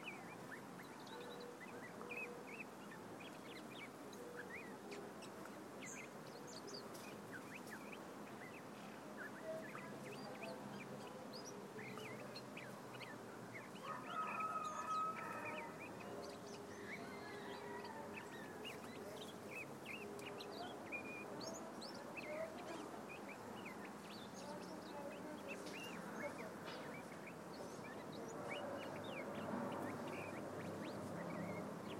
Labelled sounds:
Curve-billed Thrasher (Toxostoma curvirostre)
- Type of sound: song